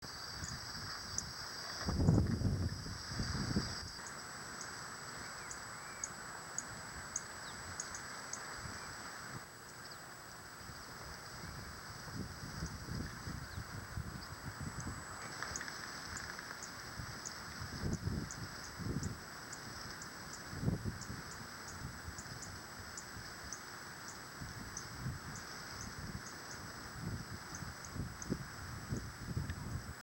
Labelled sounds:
Bay-capped Wren-Spinetail (Spartonoica maluroides)
- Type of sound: call
- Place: RPPN Pontal da Barra - Pelotas, Rio Grande do Sul, Brazil
- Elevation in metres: 0
- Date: 2008-07-20 10:35
- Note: 'spit' and 'spi-spit' calls . A group of three individuals are communicating in response to playback